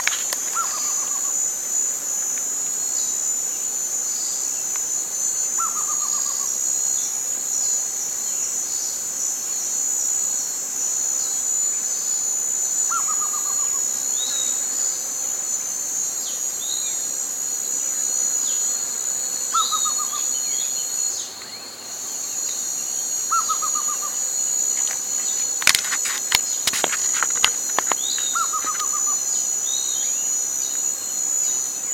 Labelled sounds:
Black Antshrike (Thamnophilus nigriceps)
- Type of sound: call
- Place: Betulia, Santander, Colombia
- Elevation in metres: 170
- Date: 2016-02-25 17:00
- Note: One individual detected on understory in forest interior near a small creek. Recording distance was 8 meters